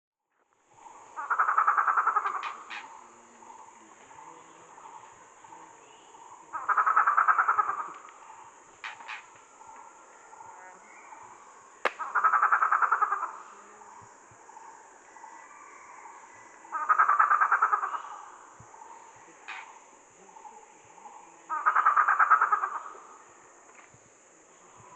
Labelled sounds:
Grey Peacock-Pheasant (Polyplectron bicalcaratum)
- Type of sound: song
- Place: Tambon Huai Mae Priang, Amphoe Kaeng Krachan, Chang Wat Phetchaburi, Thailand
- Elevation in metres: 380
- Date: 2016-02-16 15:30
- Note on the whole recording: Same as XC327441